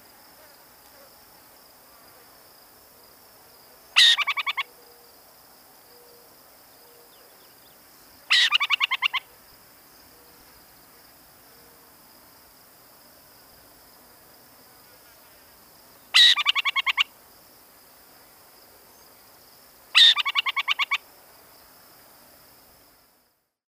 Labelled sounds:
Burrowing Owl (Athene cunicularia)
- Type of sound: alarm call